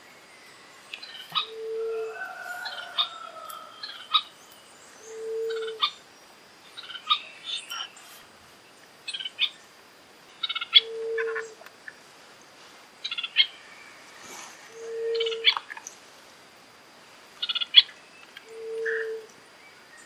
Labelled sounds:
Rufous-capped Spinetail (Synallaxis ruficapilla)
- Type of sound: song
- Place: Tremembé, São Paulo, Brazil
- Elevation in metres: 700
- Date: 2021-09-22 15:28